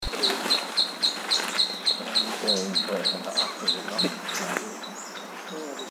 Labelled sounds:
Plain-winged Woodcreeper (Dendrocincla turdina)
- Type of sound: song
- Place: Green Trail, Reserva Ecológica de Guapiaçu, RJ, Brazil
- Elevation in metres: 170
- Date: 2014-08-30 15:45